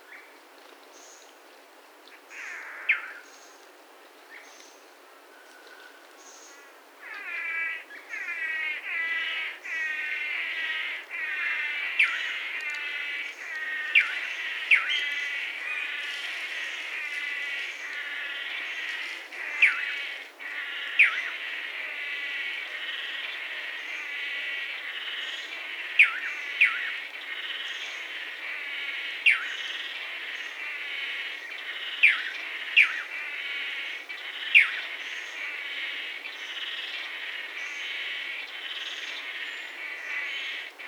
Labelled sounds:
Blue Manakin (Chiroxiphia caudata)
- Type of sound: Lekking display